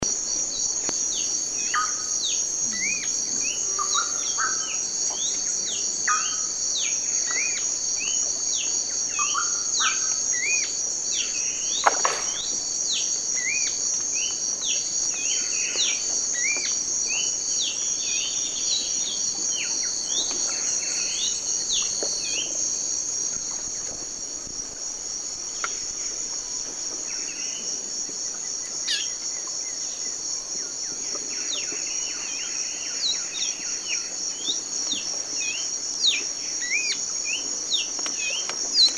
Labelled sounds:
Red-capped Cardinal (Paroaria gularis)
- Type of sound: song
- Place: Anavilhanas Archipelago, Amazonas, Brazil
- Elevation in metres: 10
- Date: 2001-07-02 06:13
- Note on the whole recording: Flooded forest (igapó